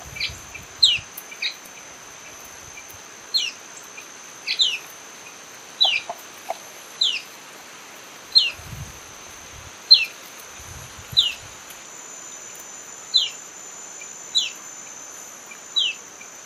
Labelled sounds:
Sooty-fronted Spinetail (Synallaxis frontalis)
- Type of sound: alarm call
- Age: adult
- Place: Goiânia, Goiás, Fazenda Lageado, Brazil
- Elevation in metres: 900
- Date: 2021-06-03 10:14